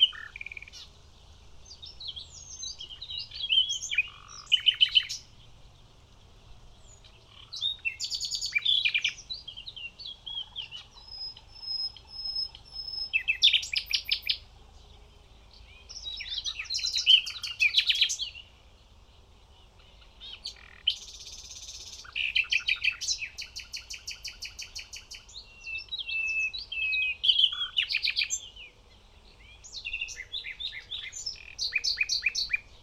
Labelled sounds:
Common Nightingale (Luscinia megarhynchos)
- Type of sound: song